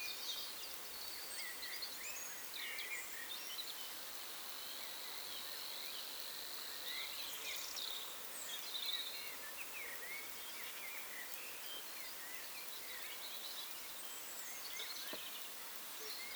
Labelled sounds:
Savi's Warbler (Locustella luscinioides)